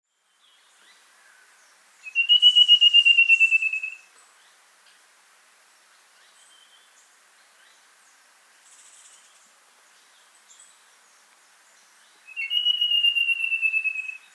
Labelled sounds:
Slaty-crowned Antpitta (Grallaricula nana)
- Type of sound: song
- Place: Reserva Rio Blanco, Aguas de Manizales, Manizales, Colombia
- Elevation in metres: 2200
- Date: 2017-02-03 08:26
- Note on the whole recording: Singing from a concealed perch close to the ground (same individual featured in XC373177). Habitat: primary forest